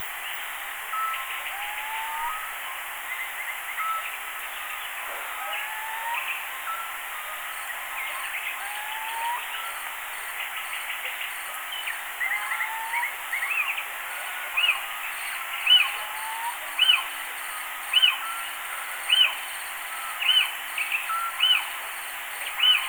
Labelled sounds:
Little Owl (Athene noctua)
- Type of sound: alarm call, call
- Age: adult
- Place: Hotel El Horcajo (near Montecorto), Málaga, Andalusia, Spain
- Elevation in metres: 440
- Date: 2023-04-21 21:00
- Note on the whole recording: Overrnight recording near the hotel with droprig tied in large tree. Little owl, scops owl, tawny owl and bubo bubo present during the night in the valley